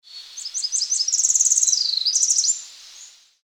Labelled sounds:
Tropical Parula (Setophaga pitiayumi)
- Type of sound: song
- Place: Aguas Calientes, Cuzco, Peru
- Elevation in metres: 2000
- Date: 2016-12-21